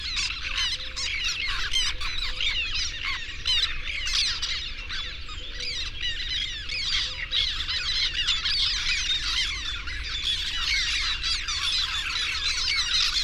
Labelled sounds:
Black Tern (Chlidonias niger)
- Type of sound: call, flight call
- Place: Gmina Tykocin (near Kiermusy), białostocki, Podlaskie Voivodeship, Poland
- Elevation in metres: 100
- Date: 2014-05-18 04:45